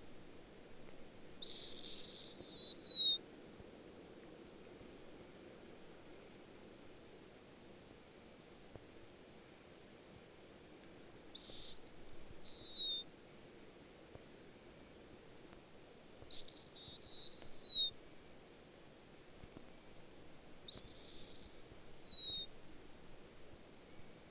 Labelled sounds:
Snowy Owl (Bubo scandiacus)